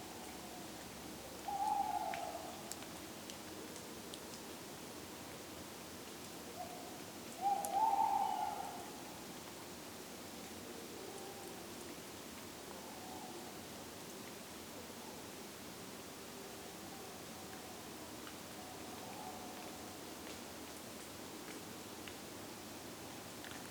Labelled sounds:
Tawny Owl (Strix aluco)
- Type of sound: song